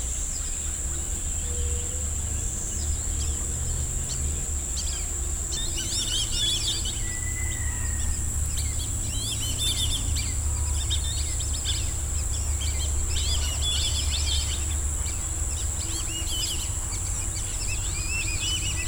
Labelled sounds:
Black-bellied Whistling Duck (Dendrocygna autumnalis)
- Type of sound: song